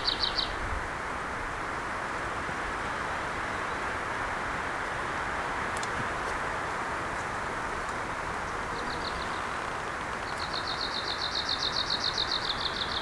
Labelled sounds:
Arctic Warbler (Phylloscopus borealis)
- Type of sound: song